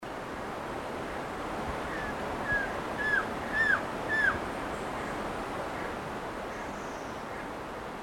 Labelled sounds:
Masked Trogon (Trogon personatus)
- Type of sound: song
- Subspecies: personatus
- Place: Reserva Acaime, vereda Quindio, Quindio, Colombia
- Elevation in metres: 2700
- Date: 1998-12-13 07:11